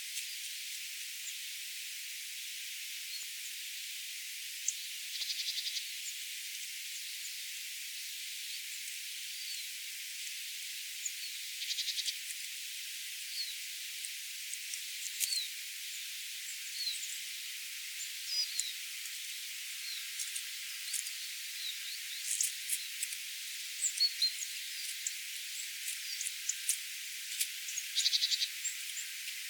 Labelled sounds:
Great Tit (Parus major)
- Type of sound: alarm call